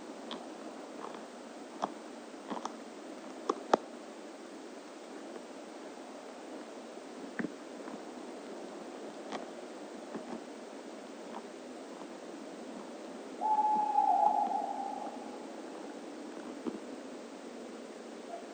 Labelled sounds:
Tawny Owl (Strix aluco)
- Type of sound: call